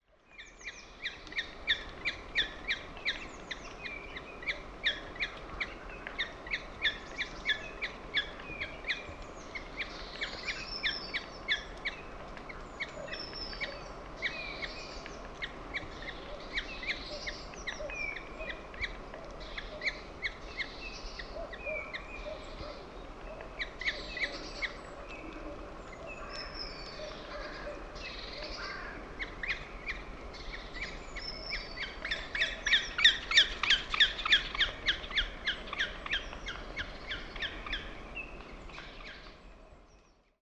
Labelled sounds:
Grey-headed Woodpecker (Picus canus)
- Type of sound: call
- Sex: female, male
- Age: adult
- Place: Överboda, Umeå Municipality, Västerbottens län, Sweden
- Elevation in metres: 110
- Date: 2024-02-26 09:30